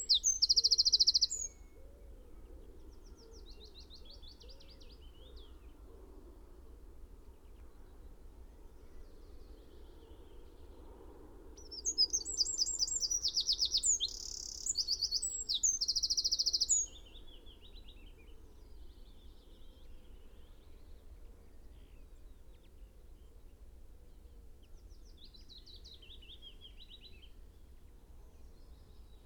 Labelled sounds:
Eurasian Wren (Troglodytes troglodytes)
- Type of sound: song